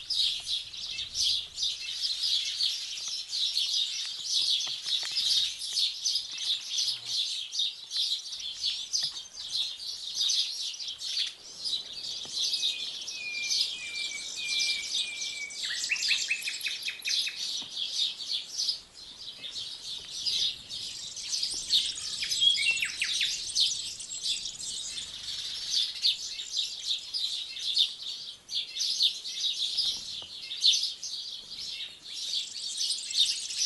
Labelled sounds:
House Sparrow (Passer domesticus)